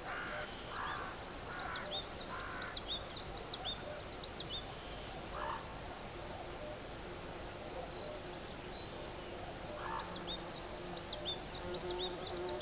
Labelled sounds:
Common Chiffchaff (Phylloscopus collybita)